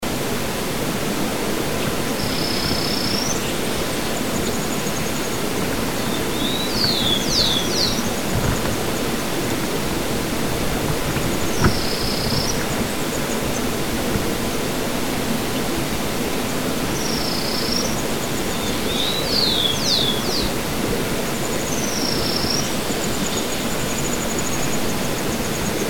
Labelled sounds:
Cream-winged Cinclodes (Cinclodes albiventris)
- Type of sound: song
- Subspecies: riojanus
- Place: La Rioja: near Tres Piedras, Serranías del Famatina, Argentina
- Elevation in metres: 3140
- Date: 2019-11-03 06:20
- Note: All 3 recordings from this date probably of the same individual